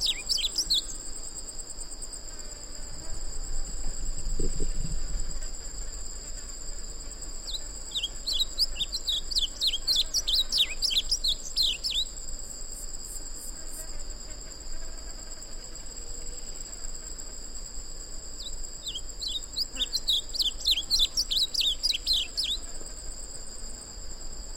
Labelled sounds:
Varied Bunting (Passerina versicolor)
- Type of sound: song